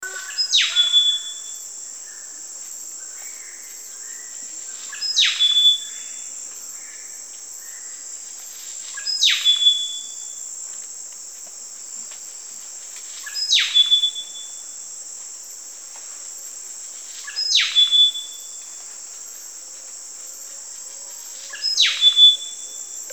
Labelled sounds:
White-bellied Thicket Fantail (Rhipidura leucothorax)
- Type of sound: song
- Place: Nimbokrang, Jayapura, Papua, Indonesia
- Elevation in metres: 49
- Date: 2019-08-14 8:48